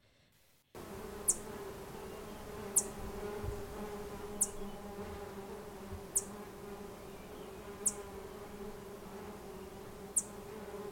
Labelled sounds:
Buff-tailed Coronet (Boissonneaua flavescens)
- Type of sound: call
- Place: La Cristalina, Aranzazu, Caldas, Colombia
- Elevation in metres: 3100
- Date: 2002-02-22